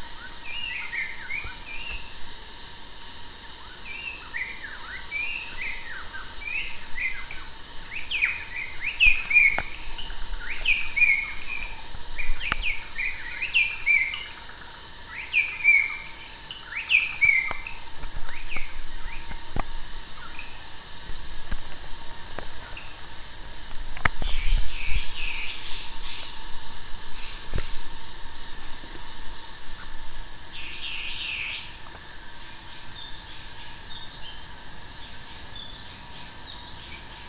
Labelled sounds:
Balicassiao (Dicrurus balicassius)
- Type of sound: call
- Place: Sibaliw Research Station Panay, Philippines
- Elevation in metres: 800
- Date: 2018-04-24 10:30